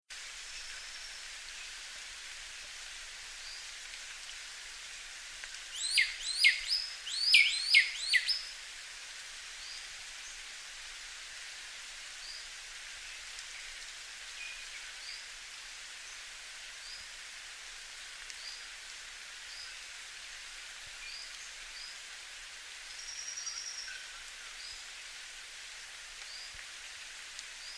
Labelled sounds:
Cinnamon-vented Piha (Lipaugus lanioides)
- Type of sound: song
- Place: Ribeirão Quati, Parque Nacional da Serra do Itajaí, Indaial, Santa Catarina, Brazil
- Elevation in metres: 600
- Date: 2009-09-22